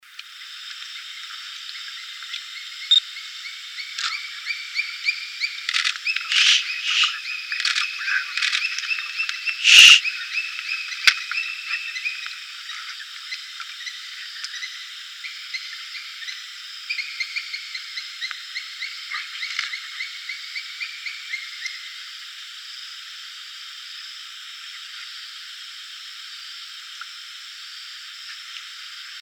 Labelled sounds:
Bat Hawk (Macheiramphus alcinus)
- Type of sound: song
- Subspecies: alcinus
- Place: Khao Sok National Park, Surat Thani, Thailand
- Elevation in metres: 90
- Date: 2015-10-28 18:00
- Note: A couple copulating at nest (sorry but the exclamations and cameras)